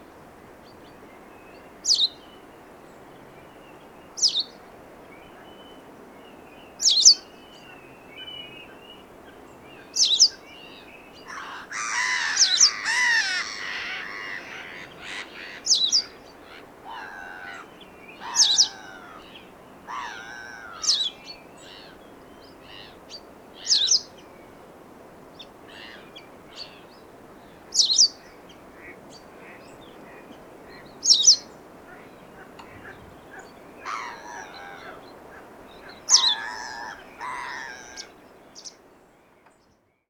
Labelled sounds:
White Wagtail (Motacilla alba)
- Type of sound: call